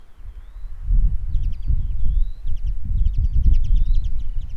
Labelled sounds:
Twite (Linaria flavirostris)
- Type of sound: flight call
- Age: adult
- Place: Kilmory, Isle of Rum, Scotland, United Kingdom
- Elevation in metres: 10
- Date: 2021-05-18 10:46